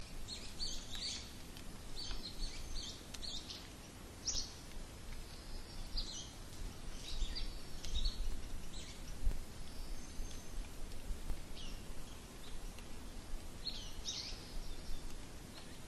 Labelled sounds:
Hammond's Flycatcher (Empidonax hammondii)
- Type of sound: call
- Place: Holt Creek, Vancouver Island, British Columbia, Canada
- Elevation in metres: 150
- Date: 2011-05-27 07:30
- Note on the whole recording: Various vocalizations given during chases and close interactions between three birds, in breeding habitat (Douglas-fir canopy). Part 2 of a single recording split into thirds